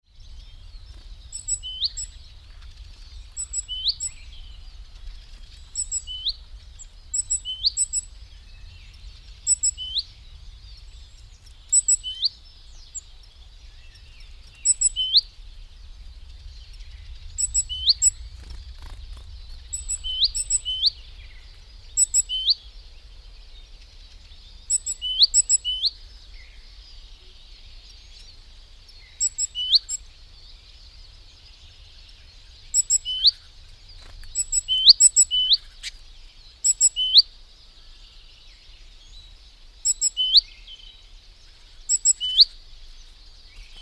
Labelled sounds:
Great Tit (Parus major)
- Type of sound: call
- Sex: male
- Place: Gmina Lipowiec Kościelny, mławski, mazowieckie, Poland
- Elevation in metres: 160
- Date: 2017-03-28 09:30